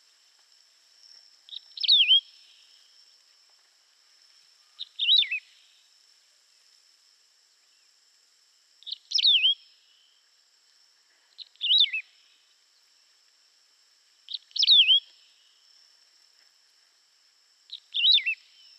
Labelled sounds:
Wedge-tailed Grass Finch (Emberizoides herbicola)